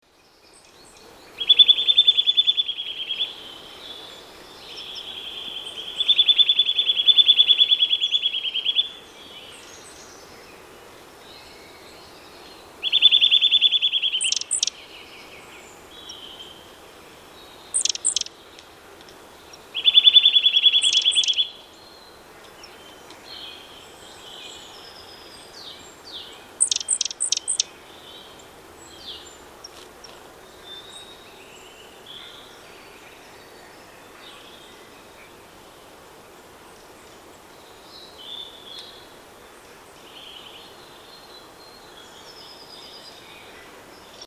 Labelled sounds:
Eurasian Nuthatch (Sitta europaea)
- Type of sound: call
- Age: adult
- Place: Great Britain (near Trimpley), Worcestershire, England, United Kingdom
- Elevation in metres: 60
- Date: 2021-02-27 09:00